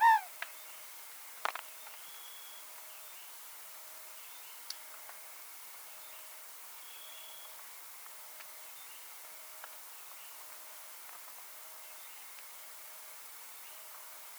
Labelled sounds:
Long-whiskered Owlet (Xenoglaux loweryi)
- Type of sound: song